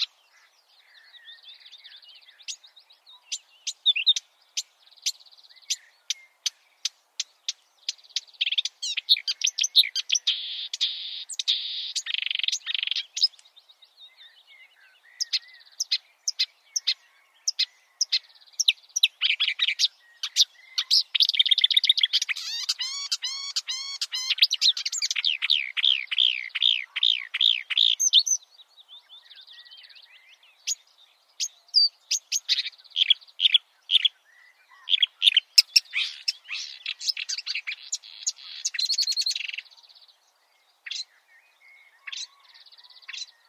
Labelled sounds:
Marsh Warbler (Acrocephalus palustris)
- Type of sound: song